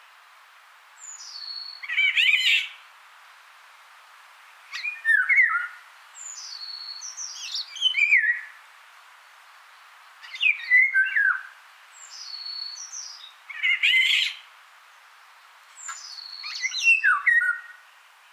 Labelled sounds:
Indian Golden Oriole (Oriolus kundoo)